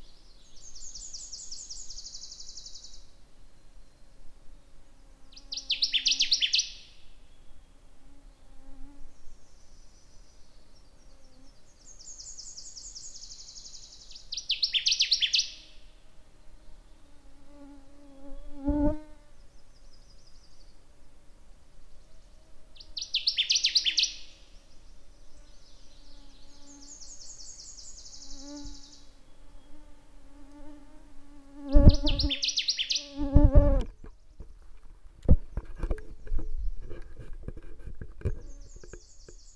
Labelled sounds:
Connecticut Warbler (Oporornis agilis)
- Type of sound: song